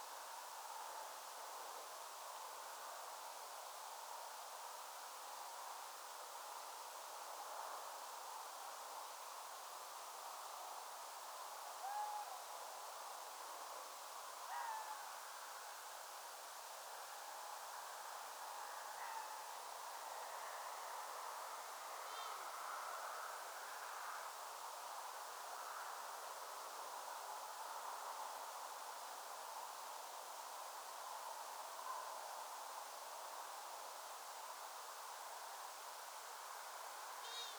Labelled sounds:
Long-eared Owl (Asio otus)
- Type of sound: song